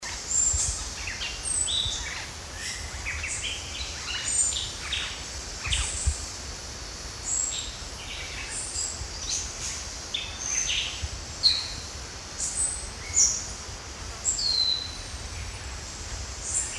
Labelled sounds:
Makira Thrush (Zoothera margaretae)
- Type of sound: song
- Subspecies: margaretae
- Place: mid Baranaigasi Ridge, Makira, Solomon Islands
- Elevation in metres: 550
- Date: 2006-12-04 10:45
- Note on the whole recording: Not seen. Tape ref. B 552-595